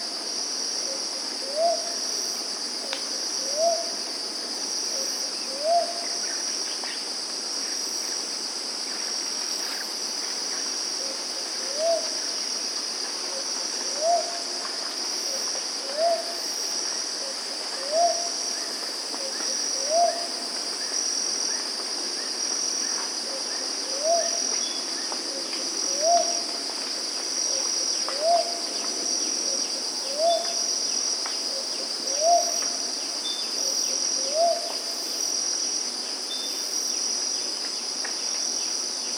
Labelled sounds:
Philippine Cuckoo-Dove (Macropygia tenuirostris)
- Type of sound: song